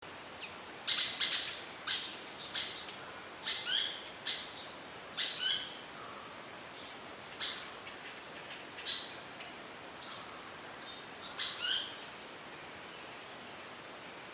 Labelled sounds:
White-eyed Foliage-gleaner (Automolus leucophthalmus)
- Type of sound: call
- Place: Siderópolis, Santa Catarina, Brazil
- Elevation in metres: 110
- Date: 2011-07-10 08:00